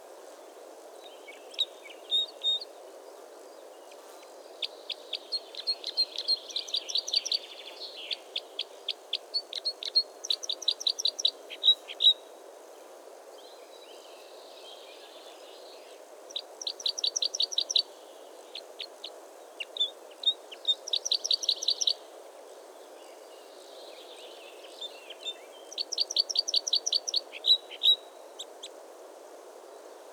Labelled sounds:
Red Crossbill (Loxia curvirostra)
- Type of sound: song
- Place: Arvieux, Hautes-Alpes, Provence-Alpes-Côte d'Azur, France
- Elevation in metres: 1900
- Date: 2020-07-12 18:30